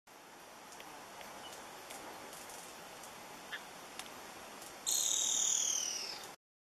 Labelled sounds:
Rufous-headed Pygmy Tyrant (Pseudotriccus ruficeps)
- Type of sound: song
- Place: Ciudad Bolívar, Antioquia, Colombia
- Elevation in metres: 2400
- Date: 2016-08-07 14:30
- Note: I would like to know what bird is this, heard in a cloud forest, Farallones del Citará, Colombia. I do not know much of birdsongs, but i would like to learn